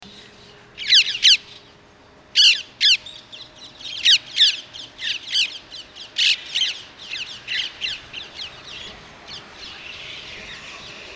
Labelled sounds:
Rose-ringed Parakeet (Psittacula krameri)
- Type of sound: call
- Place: Bakersfield, Kern Co., California, United States
- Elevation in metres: 120
- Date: 2014-09-02 06:30
- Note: natural vocalization; calls from a couple of birds flying away from a roosting site (some palm trees around a shopping area) at dawn